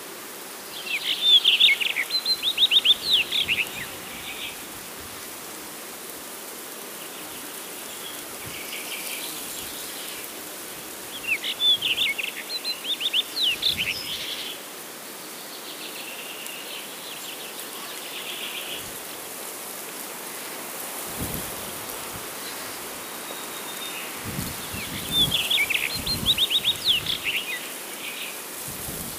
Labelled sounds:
Blue Rock Thrush (Monticola solitarius)
- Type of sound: song
- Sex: male
- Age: adult
- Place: Tierra de Barros (near Hornachos), Badajoz, Extremadura, Spain
- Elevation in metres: 700
- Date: 2020-06-01 20:30